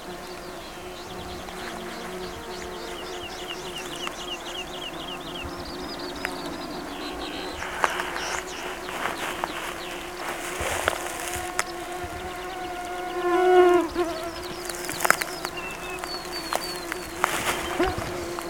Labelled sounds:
Eurasian Skylark (Alauda arvensis)
- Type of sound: song